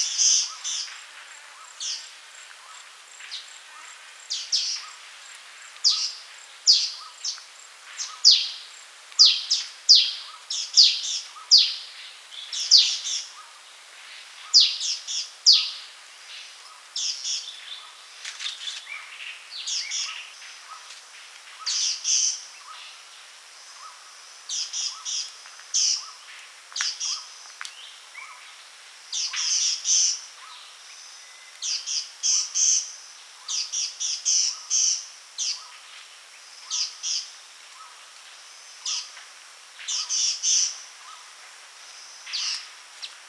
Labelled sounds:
Rufescent Prinia (Prinia rufescens)